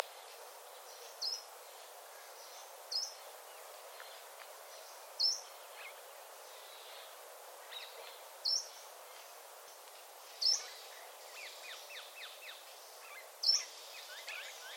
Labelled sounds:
Brooks's Leaf Warbler (Phylloscopus subviridis)
- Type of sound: call
- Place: Kot Qaim Khan, Ferozepur, Punjab, India
- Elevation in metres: 200
- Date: 2018-12-29 08:30